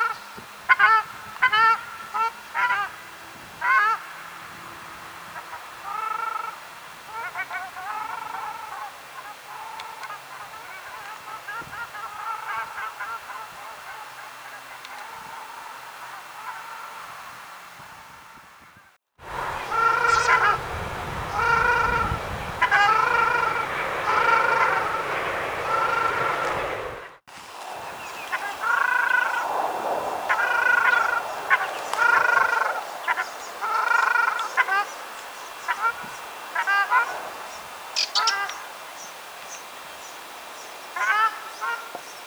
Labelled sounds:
Ruddy Shelduck (Tadorna ferruginea)
- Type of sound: alarm call